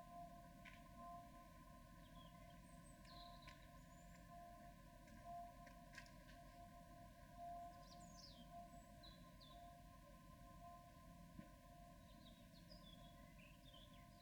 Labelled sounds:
Common Blackbird (Turdus merula)